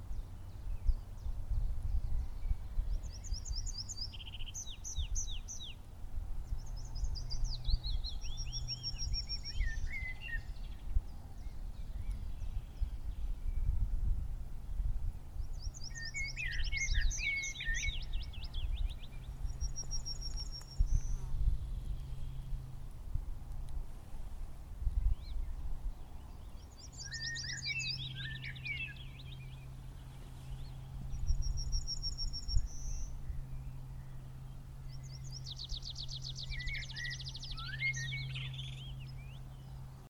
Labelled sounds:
Tree Pipit (Anthus trivialis)
- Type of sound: song